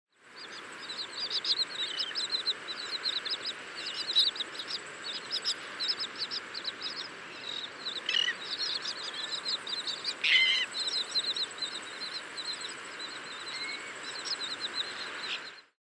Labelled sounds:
Royal Tern (Thalasseus maximus)
- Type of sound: call
- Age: juvenile
- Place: Chincoteague National Wildlife Refuge, Accomack County, Virginia, United States
- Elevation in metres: 0
- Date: 2017-10-23 12:00
- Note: Incessant calling of a group of Royal Terns, presumably begging of juvenile birds. Windy conditions